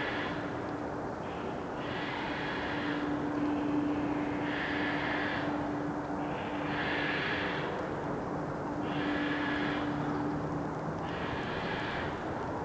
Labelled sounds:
Grey Heron (Ardea cinerea)